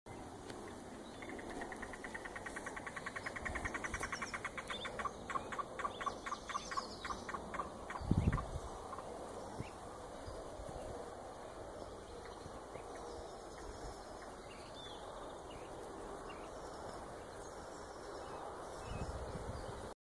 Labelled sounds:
Yellow-billed Cuckoo (Coccyzus americanus)
- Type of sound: call
- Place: Silver City, Grant County, New Mexico, United States
- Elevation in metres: 1400
- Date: 2015-07-21 09:30
- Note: Contact call, unsolicited, responded to by distant cuckoo. Also: ATFL "ka-brick" and "jacob" calls